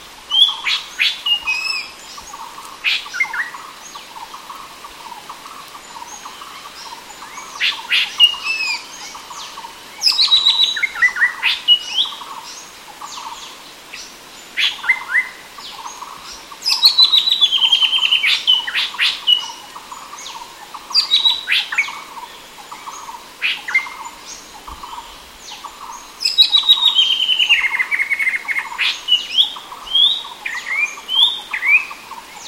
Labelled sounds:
Bronzed Drongo (Dicrurus aeneus)
- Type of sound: call, song
- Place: Fraser's Hill, Pahang, Malaysia
- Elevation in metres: 1200
- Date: 2014-07-27 14:30